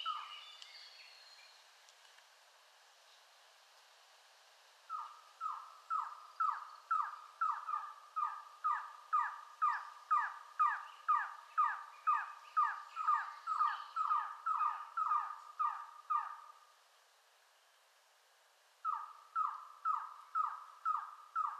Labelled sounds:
Mountain Trogon (Trogon mexicanus)
- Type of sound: song